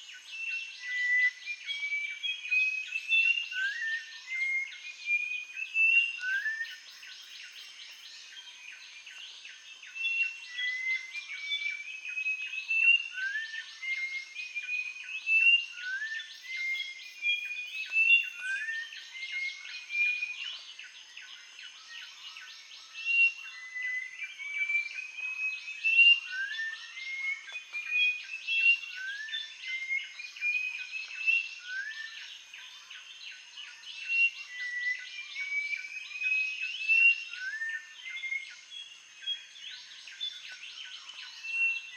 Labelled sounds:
Sooty-capped Babbler (Malacopteron affine)
- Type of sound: song